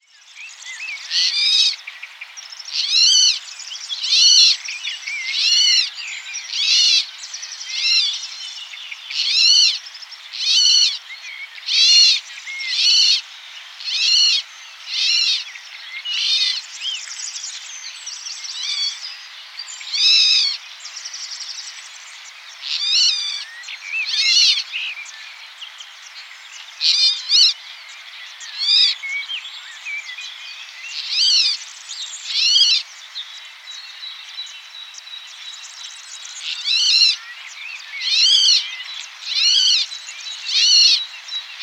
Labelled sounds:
Water Rail (Rallus aquaticus)
- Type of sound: call
- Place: As Gándaras, San Adrián de Vilariño, Cambados, Galicia, Spain
- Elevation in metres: 0
- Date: 2022-04-16 11:00